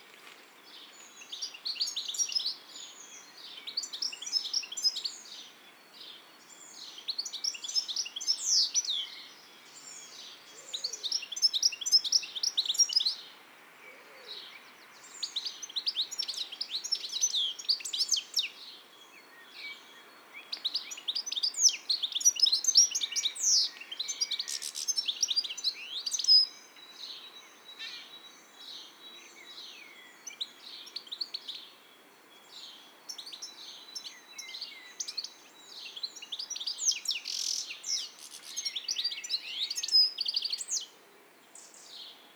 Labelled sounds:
European Goldfinch (Carduelis carduelis)
- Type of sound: song
- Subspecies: britannica
- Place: Dunstall Wood, Wolverhampton, United Kingdom
- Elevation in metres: 130
- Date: 2022-04-17 06:30